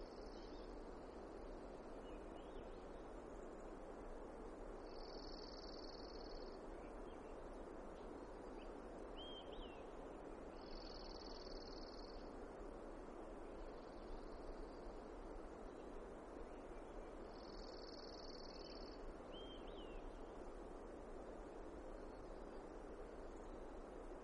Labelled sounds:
Olive-sided Flycatcher (Contopus cooperi)
- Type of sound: song